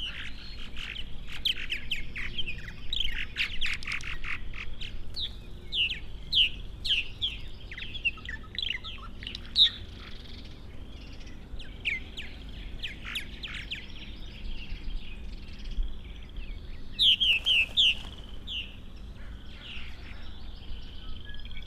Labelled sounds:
Purple Martin (Progne subis)